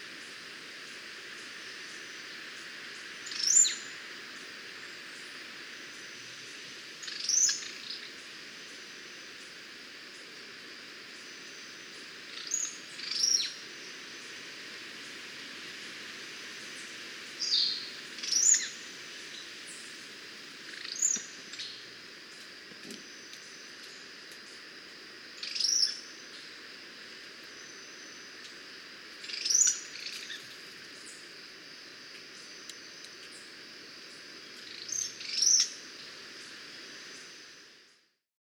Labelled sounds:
White-ruffed Manakin (Corapipo altera)
- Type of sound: call